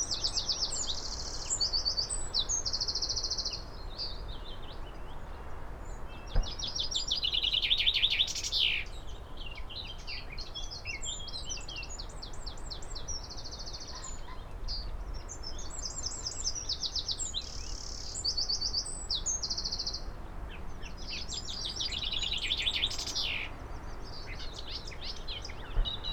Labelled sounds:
Common Chaffinch (Fringilla coelebs)